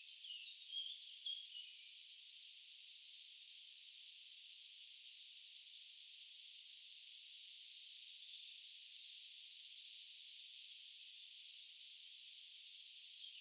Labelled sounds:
European Robin (Erithacus rubecula)
- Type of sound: call